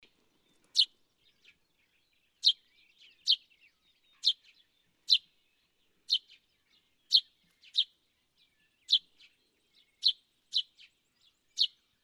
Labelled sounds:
Eurasian Tree Sparrow (Passer montanus)
- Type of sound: call
- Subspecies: montanus
- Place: Erdenesant, Mongolia
- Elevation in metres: 1430
- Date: 2013-05-23 05:31